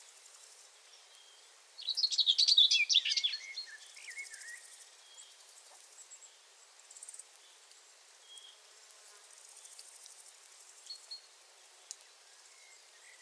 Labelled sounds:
Common Whitethroat (Curruca communis)
- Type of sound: song